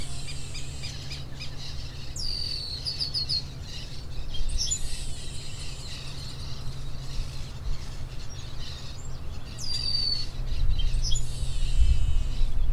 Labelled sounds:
Chestnut-capped Blackbird (Chrysomus ruficapillus)
- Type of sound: call
- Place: Wetland along the Iguaçu River - Curitiba - Paraná, Brazil
- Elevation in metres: 900
- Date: 2012-10-28 07:00